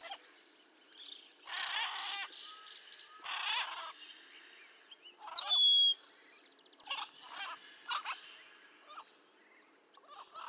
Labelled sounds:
Grassland Sparrow (Ammodramus humeralis)
- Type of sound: song